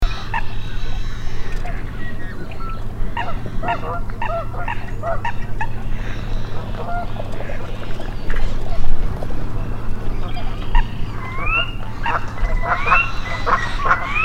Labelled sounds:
American Coot (Fulica americana)
- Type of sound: call
- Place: 3 km south of Fishing Lake, SK, Canada
- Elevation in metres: 3
- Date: 2013-05-21 07:18